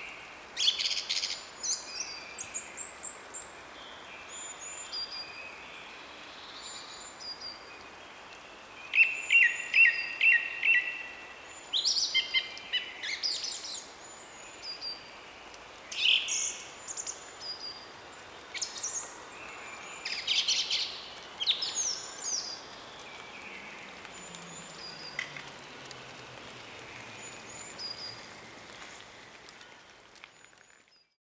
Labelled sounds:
Song Thrush (Turdus philomelos)
- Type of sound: song